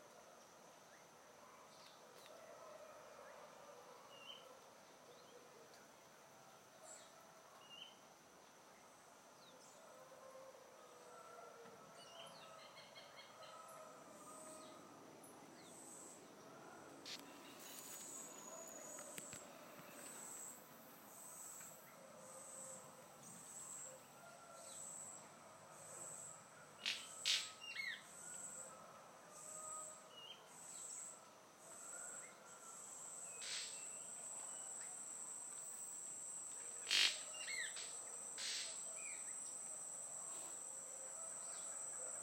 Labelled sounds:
Golden-collared Manakin (Manacus vitellinus)
- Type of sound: call